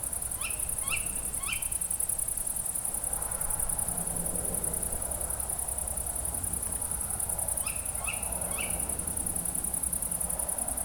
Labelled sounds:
Tawny Owl (Strix aluco)
- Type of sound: flight call